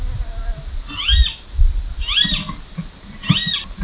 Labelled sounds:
Green-backed Woodpecker (Campethera cailliautii)
- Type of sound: call
- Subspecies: loveridgei
- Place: Cheringoma, Sofala, Mozambique
- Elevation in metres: 280
- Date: 2016-12-08 16:00